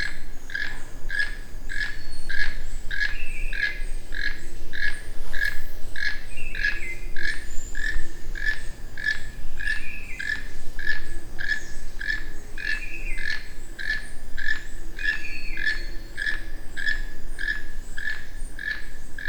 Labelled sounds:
Keel-billed Toucan (Ramphastos sulfuratus)
- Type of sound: song